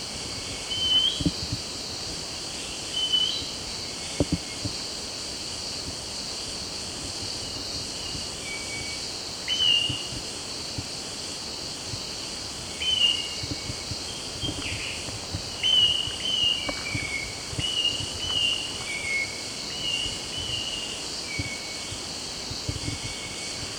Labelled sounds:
Indochinese Green Magpie (Cissa hypoleuca)
- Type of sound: call